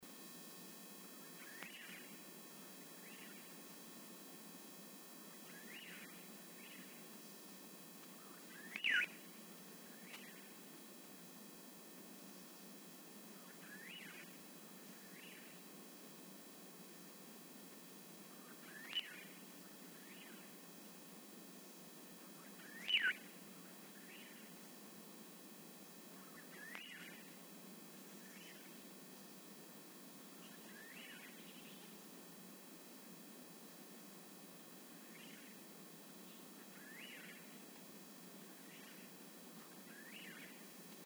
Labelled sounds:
Silver-eared Laughingthrush (Trochalopteron melanostigma)
- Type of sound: song
- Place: Yay Aye Forest Reserve, near Kalau, Myanmar
- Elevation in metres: 1400
- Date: 2014-12-10 09:09